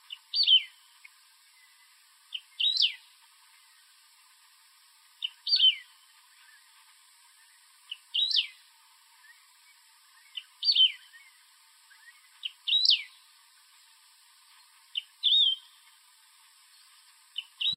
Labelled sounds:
Wedge-tailed Grass Finch (Emberizoides herbicola)
- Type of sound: song